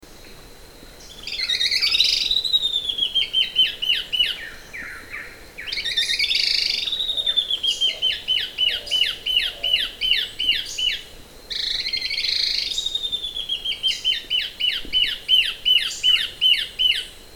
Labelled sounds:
Rufous-breasted Leaftosser (Sclerurus scansor)
- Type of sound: song
- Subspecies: scansor
- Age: adult
- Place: Camacan, Bahia, Brazil
- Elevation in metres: 900
- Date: 2020-08-02 08:30
- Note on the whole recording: Not sure about the subspecies ID as I can't notice any significant difference between Sclerurus scansor x Sclerurus cearensis. Very important record anyway. The first for Serra Bonita Reserve